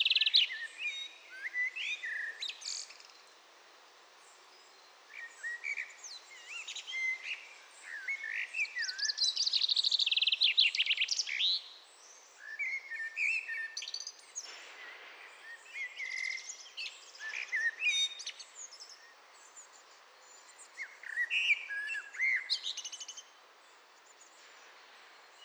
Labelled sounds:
Common Chaffinch (Fringilla coelebs)
- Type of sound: song